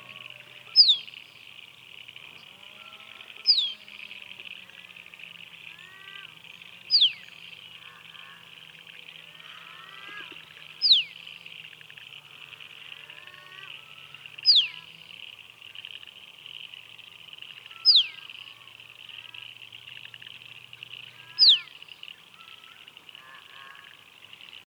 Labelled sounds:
Musk Duck (Biziura lobata)